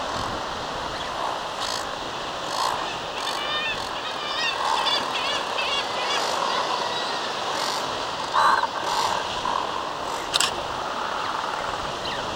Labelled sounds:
Razorbill (Alca torda)
- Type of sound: call, song
- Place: Onverdarnes, Iceland
- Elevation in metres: 0
- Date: 2018-07-17 16:00